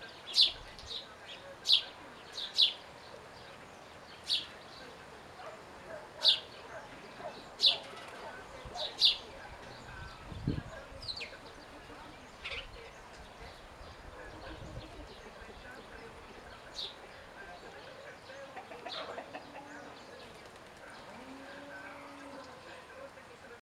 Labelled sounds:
Eurasian Tree Sparrow (Passer montanus)
- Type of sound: song